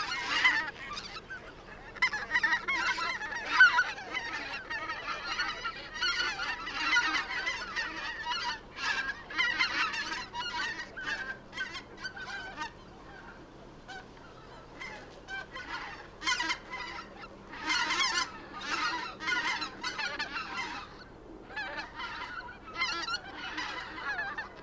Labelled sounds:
Greater White-fronted Goose (Anser albifrons)
- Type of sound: call